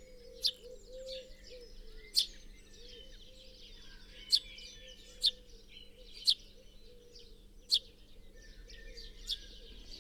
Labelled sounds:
Eurasian Tree Sparrow (Passer montanus)
- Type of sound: call